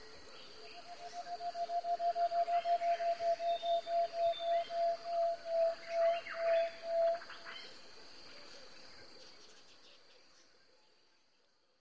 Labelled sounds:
Lowland Sooty Boubou (Laniarius leucorhynchus)
- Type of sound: song
- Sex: female, male
- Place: Mont Tonkoui (lower area), Man, Montagnes District, Ivory Coast
- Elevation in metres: 800
- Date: 2020-01-11 08:30